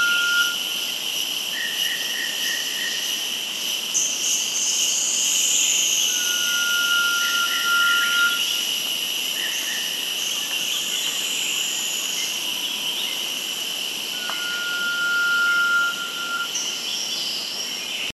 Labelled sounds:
Blue-banded Pitta (Erythropitta arquata)
- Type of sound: song